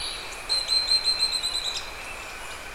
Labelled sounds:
Barred Becard (Pachyramphus versicolor)
- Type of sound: song
- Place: El Morro road, Merida, Venezuela
- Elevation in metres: 2000
- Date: 2000-07-29 09:00
- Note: ID certainty 100%. (Archiv. tape 113 side B track 47 seq. A)